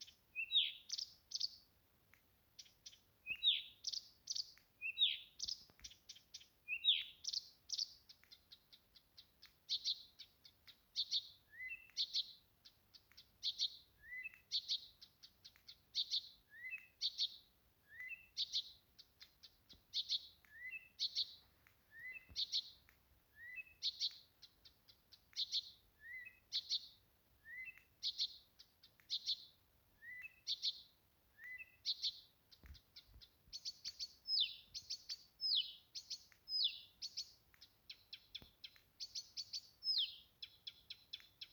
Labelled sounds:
Blyth's Reed Warbler (Acrocephalus dumetorum)
- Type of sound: song